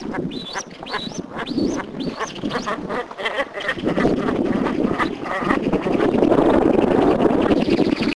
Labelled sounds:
Orinoco Goose (Neochen jubata)
- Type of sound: call
- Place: Llanos - Hato El Cedral, Venezuela
- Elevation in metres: 50